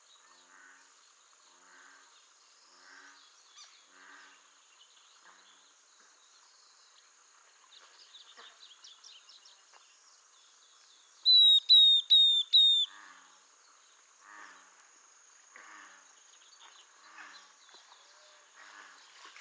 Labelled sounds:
Northern Beardless Tyrannulet (Camptostoma imberbe)